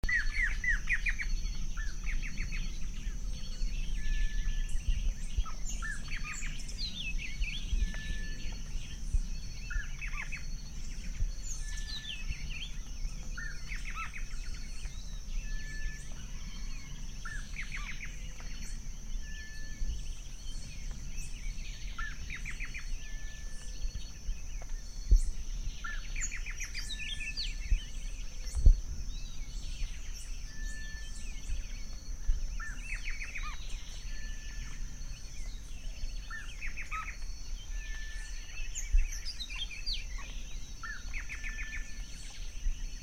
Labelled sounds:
Blackish Antbird (Cercomacroides nigrescens)
- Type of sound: song
- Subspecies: ochrogyna
- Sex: female, male
- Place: Itaituba, Para, Brazil
- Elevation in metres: 180
- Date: 2011-12-03 09:30